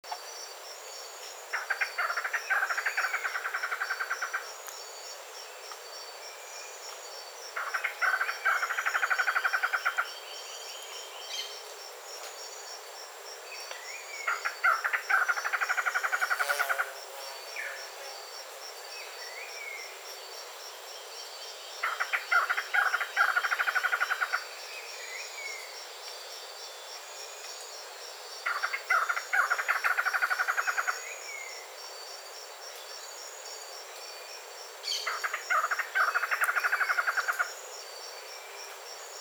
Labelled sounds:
Bananal Antbird (Cercomacra ferdinandi)
- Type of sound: song
- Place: Caseara, State of Tocantins, Brazil
- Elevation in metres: 180
- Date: 2018-11-26 08:00
- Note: In a varzea-semideciduous forest transition